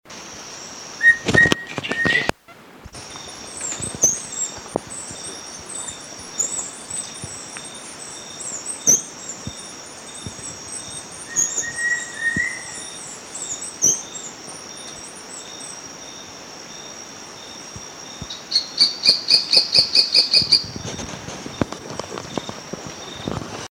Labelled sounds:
Yellow-breasted Antpitta (Grallaria flavotincta)
- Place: PNN Tatamá, Colombia
- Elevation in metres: 3400
- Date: 2013-07-29 08:30
- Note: Several unknown songs, sector Los Cajones